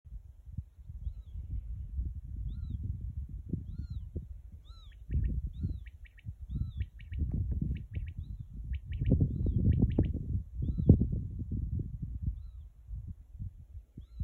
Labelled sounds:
Common Quail (Coturnix coturnix)
- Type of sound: song
- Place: Hacksta, Uppsala, Uppsala län, Sweden
- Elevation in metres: 20
- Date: 2020-06-19 23:45